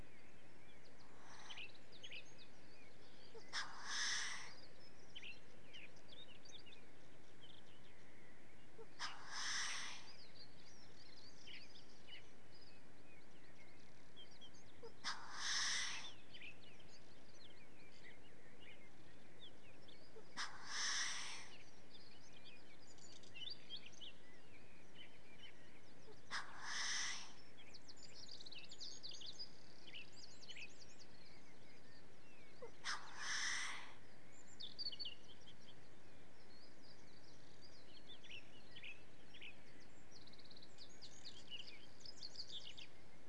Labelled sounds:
Black Grouse (Lyrurus tetrix)
- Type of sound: call
- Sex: male
- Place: Val Pelouse, France
- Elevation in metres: 1950
- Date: 2023-05-23 06:30